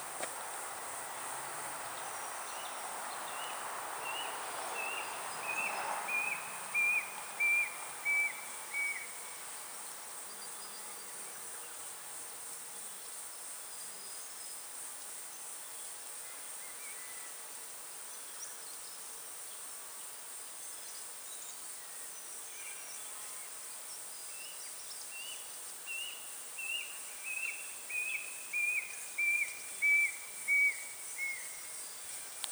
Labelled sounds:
Brush Cuckoo (Cacomantis variolosus)
- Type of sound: call
- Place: Saint Andrews, Shire of Nillumbik, Victoria, Australia
- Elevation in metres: 180
- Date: 2022-12-21 09:00